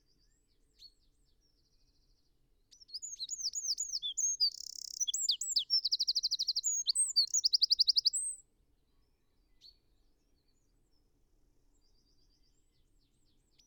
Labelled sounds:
Eurasian Wren (Troglodytes troglodytes)
- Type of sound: song